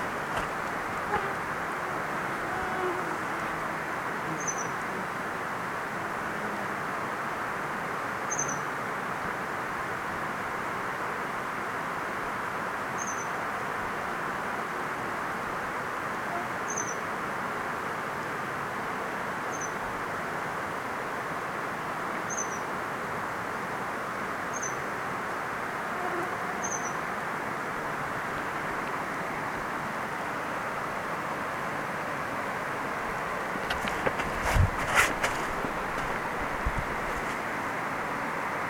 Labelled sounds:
Siberian Accentor (Prunella montanella)
- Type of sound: call